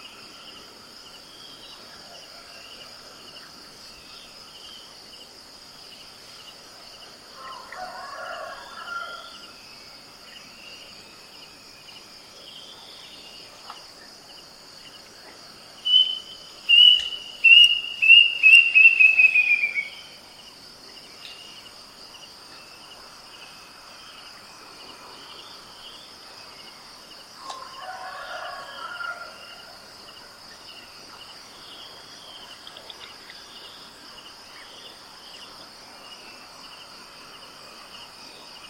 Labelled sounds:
Plaintive Cuckoo (Cacomantis merulinus)
- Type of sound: song